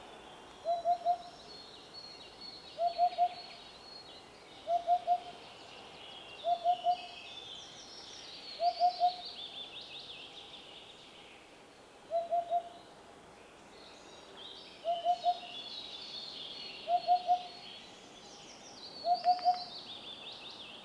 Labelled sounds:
Eurasian Hoopoe (Upupa epops)
- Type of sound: song
- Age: adult
- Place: Gmina Rydzyna (near Rydzyna), Leszno County, Greater Poland Voivodeship, Poland
- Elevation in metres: 100
- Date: 2023-05-07 06:22
- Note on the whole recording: Edge of coniferous forest. Bird singing from a pine. No edit. The same bird as on XC798803, XC798809, XC798811